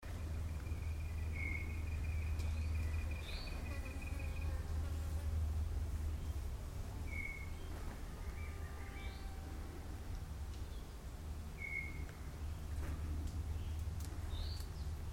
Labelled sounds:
Brown Tinamou (Crypturellus obsoletus)
- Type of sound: call, song
- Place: Nazaré Paulista, São Paulo, Brazil
- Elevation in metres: 1100
- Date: 2014-09-14 17:00